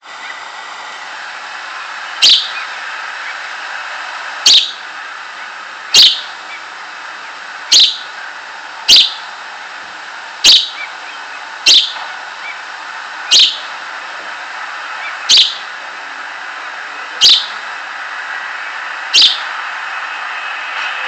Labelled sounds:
House Sparrow (Passer domesticus)
- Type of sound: call, song
- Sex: male
- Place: Mumbai, Mumbai Suburban, Maharashtra, India
- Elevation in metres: 10
- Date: 2016-03-22 09:00
- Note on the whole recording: Single individual seen busy singing/calling, away from the flock which were mud bathing